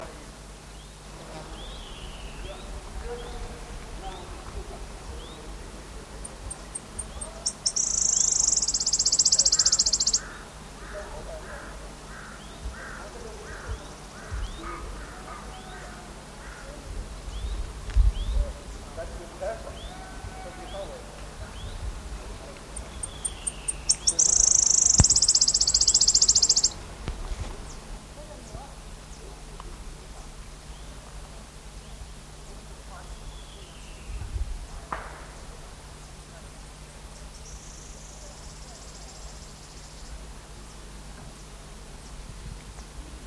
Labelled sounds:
Gansu Leaf Warbler (Phylloscopus kansuensis)
- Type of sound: song
- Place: Qinghai; one hour from Xining, China
- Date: 2005-06-22